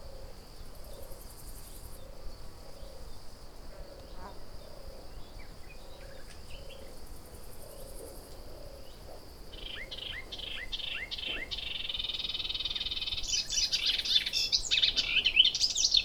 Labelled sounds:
Melodious Warbler (Hippolais polyglotta)
- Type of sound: song